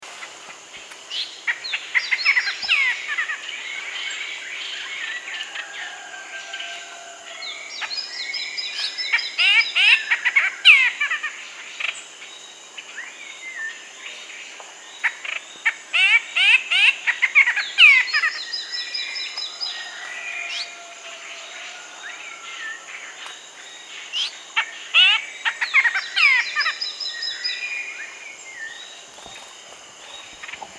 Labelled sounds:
Grey-olive Greenbul (Phyllastrephus cerviniventris)
- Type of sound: song
- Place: Lujeri Tea Estate, Mt Mulanje, Mulanje, Southern Region, Malawi
- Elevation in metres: 700
- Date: 2015-12-11 06:11